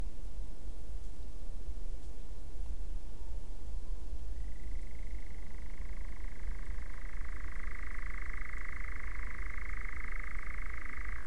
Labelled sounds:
European Nightjar (Caprimulgus europaeus)
- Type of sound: flight call, song
- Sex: male
- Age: adult
- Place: Bishops Wood, near Chipnall, Shropshire/Staffordshire, England, United Kingdom
- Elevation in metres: 140
- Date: 2023-05-24 22:00
- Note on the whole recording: Two males. Typical song with wing claps and 'groink' flight calls